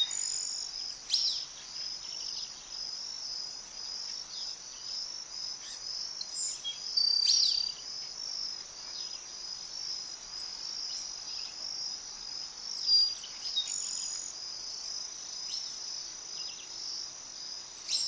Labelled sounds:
Grassland Sparrow (Ammodramus humeralis)
- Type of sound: song